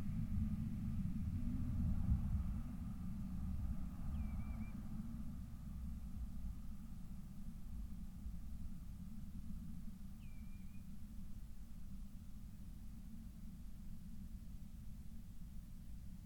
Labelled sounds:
Common Redshank (Tringa totanus)
- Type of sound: nocturnal flight call